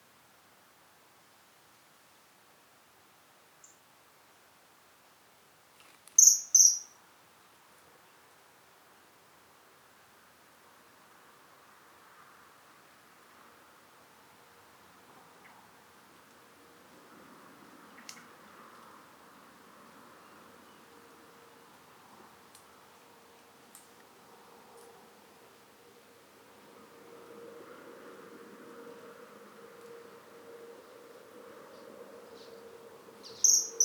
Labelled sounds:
Common Kingfisher (Alcedo atthis)
- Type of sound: song
- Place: Santiago (near Tavira), Tavira, Faro, Portugal
- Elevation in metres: 10
- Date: 2019-09-17 09:40